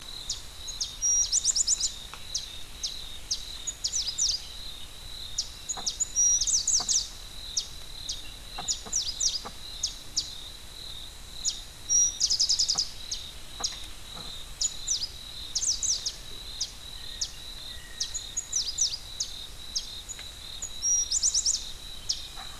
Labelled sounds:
Rufous-capped Brushfinch (Atlapetes pileatus)
- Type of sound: song
- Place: Cola de Caballo area, Nuevo Leon, Mexico
- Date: 2000-05-29 09:00
- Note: ID certainty 100%. (Archiv. tape 101 side A track 20 seq. A)